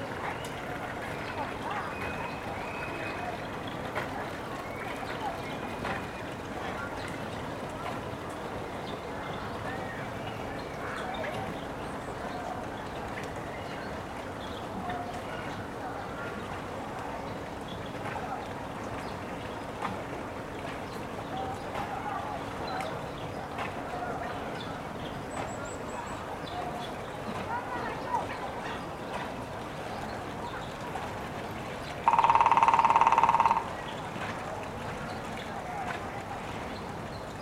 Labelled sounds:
Grey-headed Woodpecker (Picus canus)